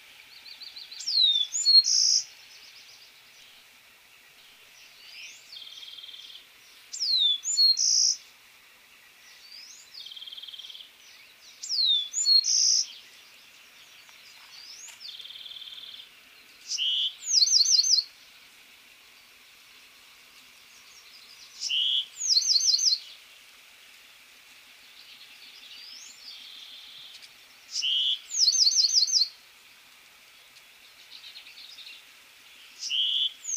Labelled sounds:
Bewick's Wren (Thryomanes bewickii)
- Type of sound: song